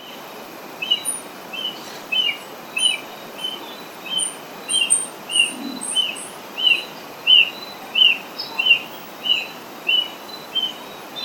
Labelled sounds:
Ornate Hawk-Eagle (Spizaetus ornatus)
- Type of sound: song
- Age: juvenile
- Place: Samaná, Caldas - Corregimiento Florencia, Colombia
- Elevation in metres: 1800
- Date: 2020-07-19 08:30